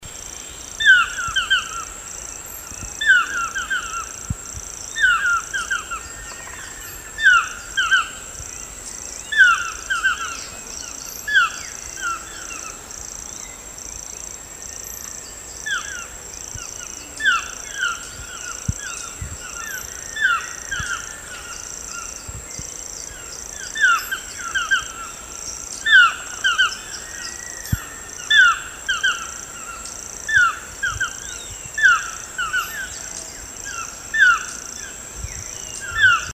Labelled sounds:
Yellow-throated Toucan (Ramphastos ambiguus)
- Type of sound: song
- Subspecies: abbreviatus
- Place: RNA El Paujil, Serrania de las Quinchas, Santander, Colombia
- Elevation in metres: 250
- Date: 2009-01-16 6:30